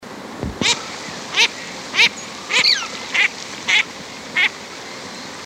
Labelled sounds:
Andean Teal (Anas andium)
- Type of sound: flight call
- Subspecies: andium
- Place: Cotopaxi: Laguna de Limpiopungo, Ecuador
- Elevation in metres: 3850
- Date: 1983-10-13